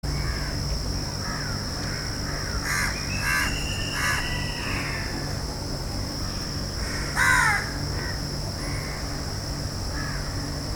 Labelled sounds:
Black-rumped Flameback (Dinopium benghalense)
- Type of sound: song
- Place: Bardez (near Calangute), North Goa, Goa, India
- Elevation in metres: 10
- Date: 2014-11-20 07:30